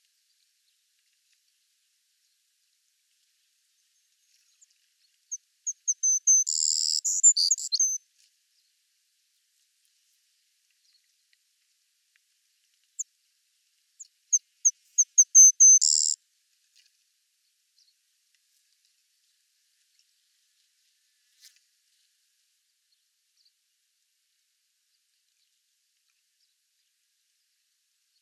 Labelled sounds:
Savannah Sparrow (Passerculus sandwichensis)
- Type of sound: song